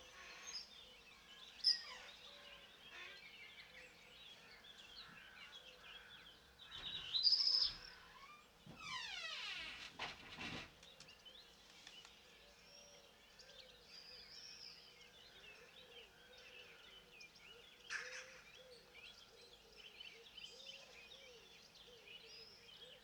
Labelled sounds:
Common Swift (Apus apus)
- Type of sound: flight call